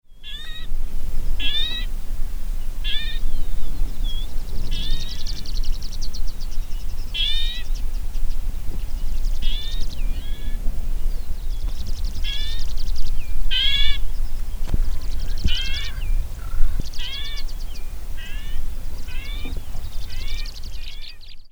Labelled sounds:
Cape Longclaw (Macronyx capensis)
- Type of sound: alarm call
- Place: Ezemvelo NR Gauteng, South Africa
- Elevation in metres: 1300
- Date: 2015-12-14 09:00
- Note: Cat-like mewing call given in flight. A pair of birds commuting back and forth low over the grass, while carrying nesting material. Lots of wind noise